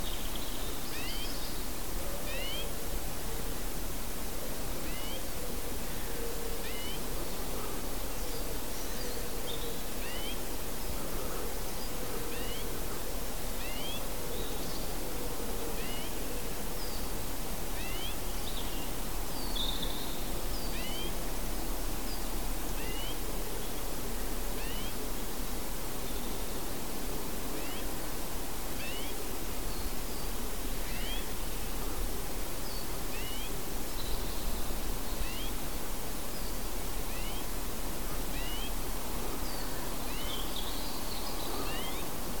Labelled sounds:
Eurasian Siskin (Spinus spinus)
- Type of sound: call
- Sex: male
- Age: adult
- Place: Daviot Woods, Highland Council, Scotland, United Kingdom
- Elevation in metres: 220
- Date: 2020-05-21 19:00